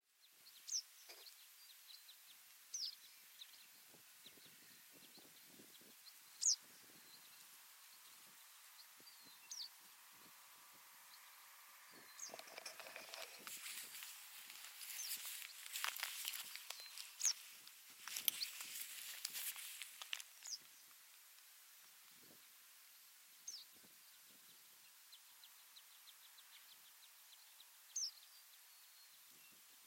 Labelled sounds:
Eastern Yellow Wagtail (Motacilla tschutschensis)
- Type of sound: call
- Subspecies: plexa
- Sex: male
- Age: adult
- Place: Taymylyr, Bulunsky District, Sakha Republic, Russian Federation
- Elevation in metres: 20
- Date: 2016-07-13 03:50
- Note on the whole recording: Male with weak supercilium